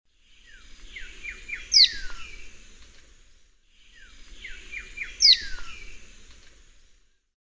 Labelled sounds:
Social Flycatcher (Myiozetetes similis)
- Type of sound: call
- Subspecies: similis
- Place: Orellana: Laguna Añangu ('Napo Wildlife Center'), s-bank Río Napo, Ecuador
- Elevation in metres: 230